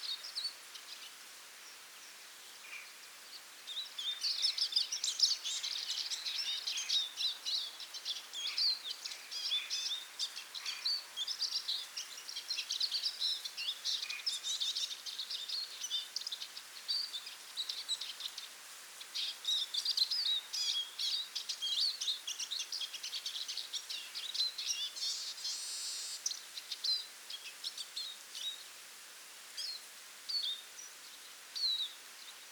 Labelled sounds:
Eurasian Siskin (Spinus spinus)
- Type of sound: song